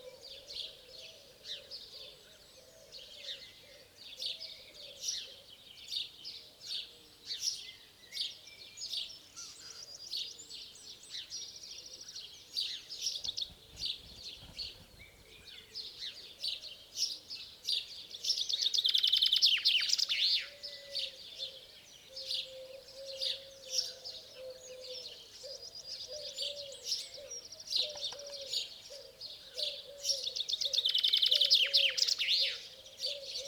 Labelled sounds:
Common Chaffinch (Fringilla coelebs)
- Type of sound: song